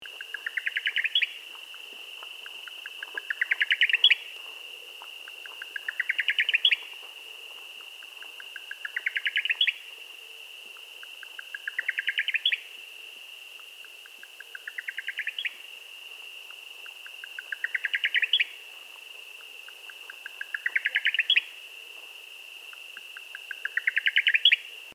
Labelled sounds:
Buff-collared Nightjar (Antrostomus ridgwayi)
- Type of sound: song
- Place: Oro Blanco Mine, Santa Cruz Co., Arizona, United States
- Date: 2009-05-21 20:40